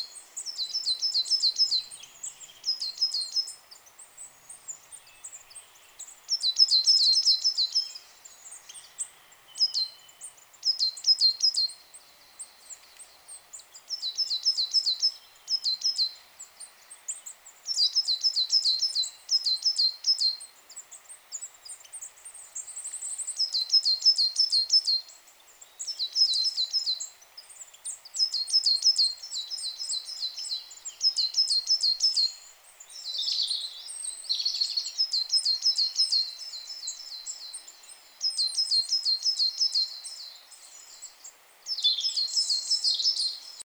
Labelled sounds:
Coal Tit (Periparus ater)